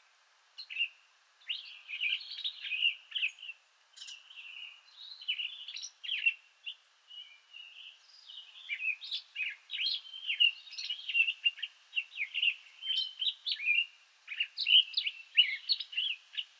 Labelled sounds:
Townsend's Solitaire (Myadestes townsendi)